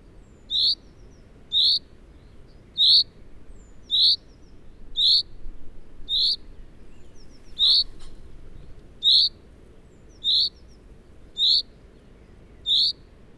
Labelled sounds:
Common Chaffinch (Fringilla coelebs)